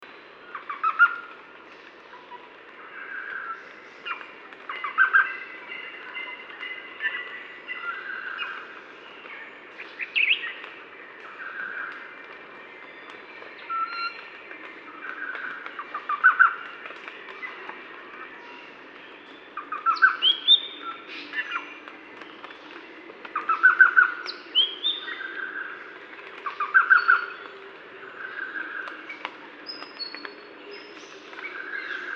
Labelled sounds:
Orange-breasted Trogon (Harpactes oreskios)
- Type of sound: song
- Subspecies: stellae
- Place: Cát Tiên National Park, Tân Phú, Dong Nai, Vietnam
- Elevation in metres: 140
- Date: 2017-02-05 07:05